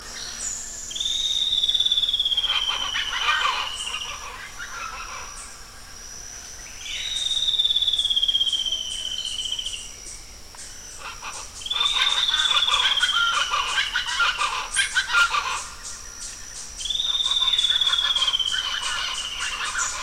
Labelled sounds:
Trilling Gnatwren (Ramphocaenus melanurus)